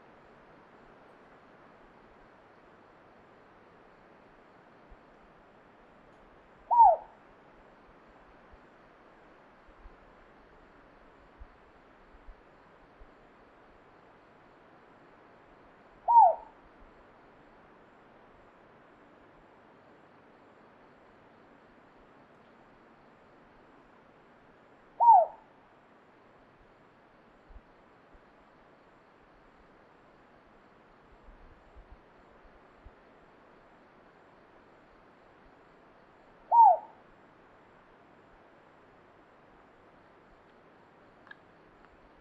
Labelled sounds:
Collared Scops Owl (Otus lettia)
- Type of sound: song